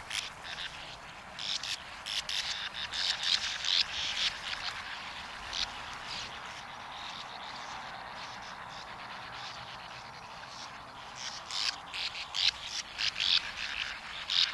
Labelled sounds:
Sand Martin (Riparia riparia)